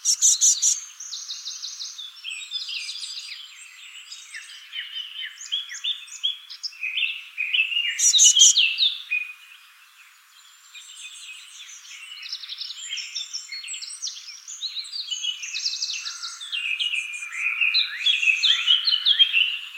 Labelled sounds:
Great Tit (Parus major)
- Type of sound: call